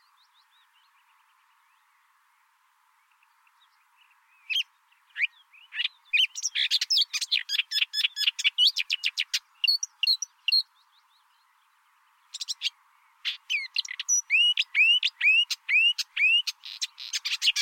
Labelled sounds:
Marsh Warbler (Acrocephalus palustris)
- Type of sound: song